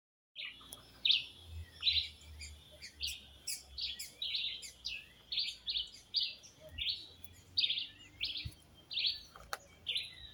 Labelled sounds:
Yellow-green Vireo (Vireo flavoviridis)
- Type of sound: song
- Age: adult
- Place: El Valle de Antón, Coclé Province, Panama
- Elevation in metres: 600
- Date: 2022-04-04 11:08